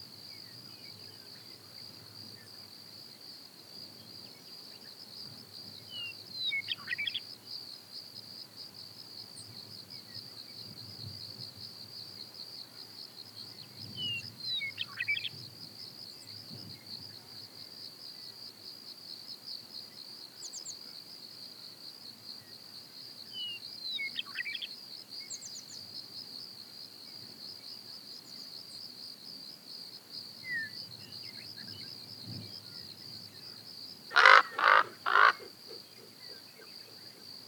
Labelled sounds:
Northern Raven (Corvus corax)